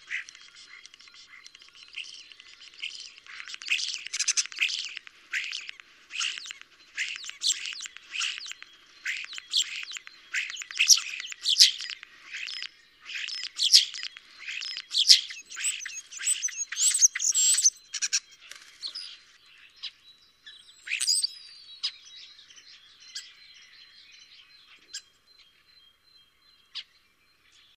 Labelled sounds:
Common Starling (Sturnus vulgaris)
- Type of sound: song